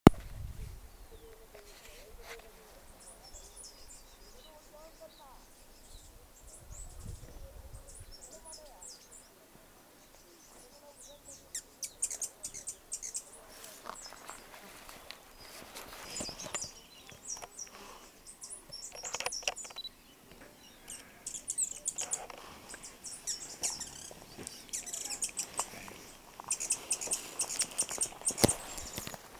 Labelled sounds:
Fiery-throated Hummingbird (Panterpe insignis)
- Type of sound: call
- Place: Volcan Irazu National Park, Costa Rica
- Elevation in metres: 3400
- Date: 2019-03-10 08:30